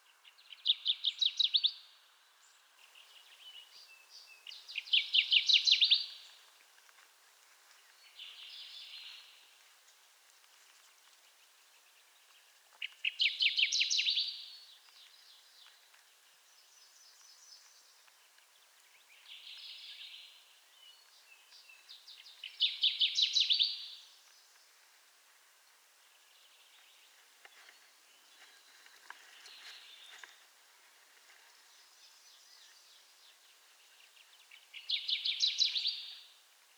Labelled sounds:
Kirtland's Warbler (Setophaga kirtlandii)
- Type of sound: song